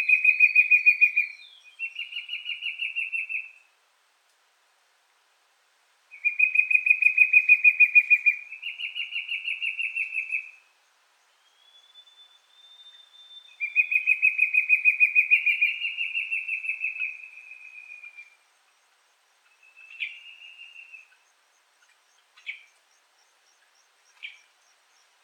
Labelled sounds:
Western Fire-eye (Pyriglena maura)
- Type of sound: song